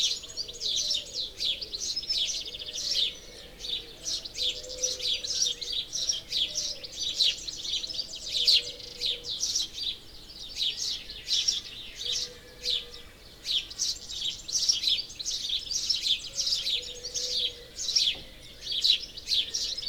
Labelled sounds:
Eurasian Tree Sparrow (Passer montanus)
- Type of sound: call